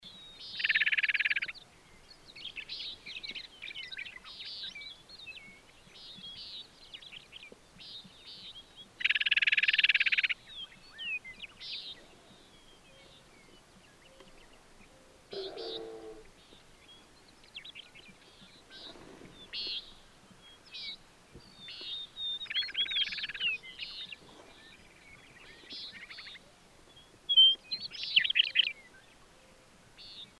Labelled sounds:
Upland Sandpiper (Bartramia longicauda)
- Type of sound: call
- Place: Grasslands National Park of Canada (near Val Marie), Division No. 4, Saskatchewan, Canada
- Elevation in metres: 800
- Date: 2014-06-06 20:49